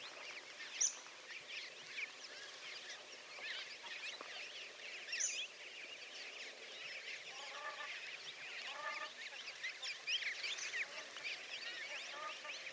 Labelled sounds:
Mongolian Finch (Bucanetes mongolicus)
- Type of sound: flight call